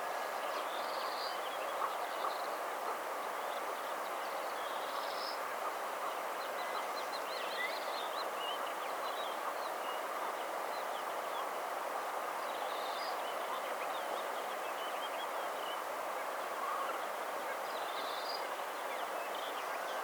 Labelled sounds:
Altai Snowcock (Tetraogallus altaicus)